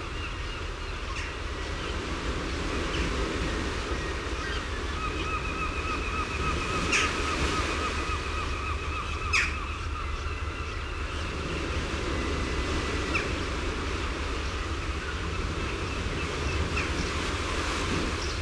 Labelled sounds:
Common House Martin (Delichon urbicum)